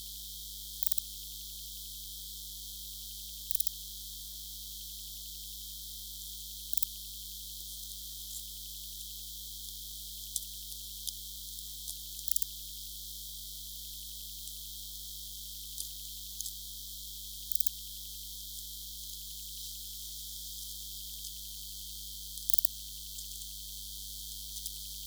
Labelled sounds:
Dodecanese Bright Bush-cricket (Poecilimon deplanatus)
- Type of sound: calling song